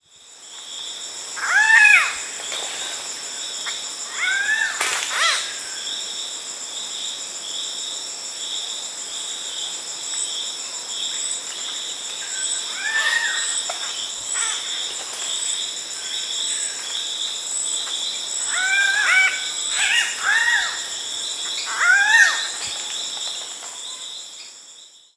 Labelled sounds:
Guianan Cock-of-the-rock (Rupicola rupicola)
- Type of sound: call, song
- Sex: male
- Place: Sentier des Coqs de roche, Roura, French Guiana
- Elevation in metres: 260
- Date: 2020-01-18 16:00
- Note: At lek